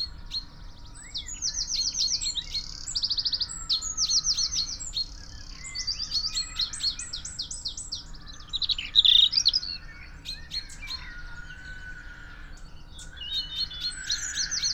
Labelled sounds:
Eurasian Wren (Troglodytes troglodytes)
- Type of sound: song